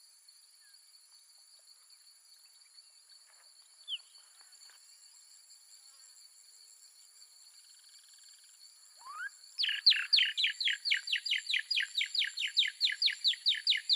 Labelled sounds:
Black-capped Donacobius (Donacobius atricapilla)